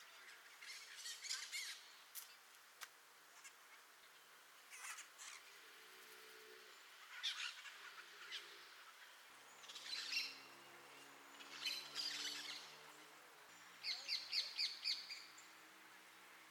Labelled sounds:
Yellow-chevroned Parakeet (Brotogeris chiriri)
- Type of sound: call, flight call
- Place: UCDB campus, Campo Grande, Mato Grosso do Sul, Brazil
- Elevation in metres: 650
- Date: 2017-04-08 17:00
- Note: Recording filtered and spliced. Urban setting (university campus parking lot)